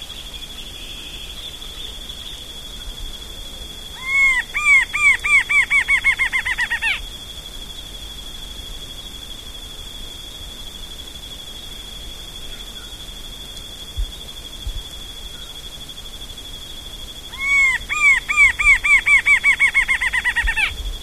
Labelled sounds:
Rufous-winged Antshrike (Thamnophilus torquatus)
- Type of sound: song